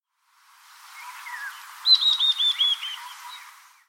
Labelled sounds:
Spectacled Weaver (Ploceus ocularis)
- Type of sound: call
- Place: Port Alfred, Eastern Cape, South Africa
- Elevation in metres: 0
- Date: 2016-07-14 09:58